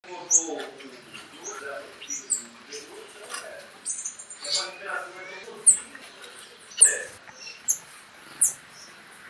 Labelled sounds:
Green-headed Tanager (Tangara seledon)
- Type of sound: song
- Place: Trilha dos Tucanos, Tapirai, São Paulo, Brazil
- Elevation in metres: 750
- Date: 2018-09-08 7:45